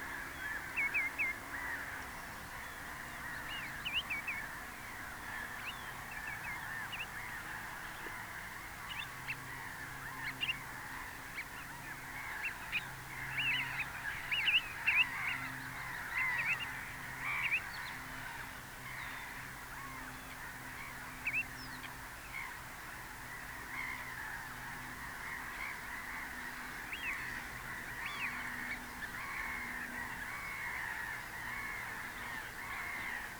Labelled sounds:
Spotted Redshank (Tringa erythropus)
- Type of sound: flight call